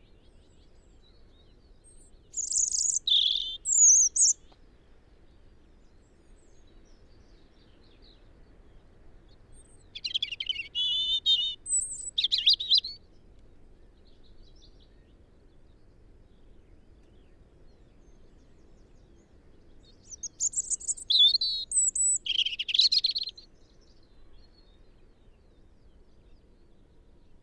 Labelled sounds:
European Robin (Erithacus rubecula)
- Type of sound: song